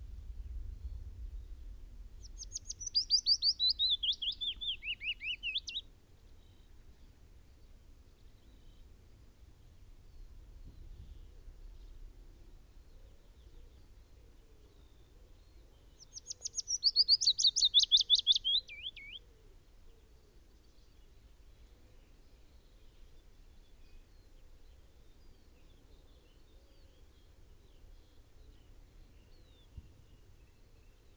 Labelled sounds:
Willow Warbler (Phylloscopus trochilus)
- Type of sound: song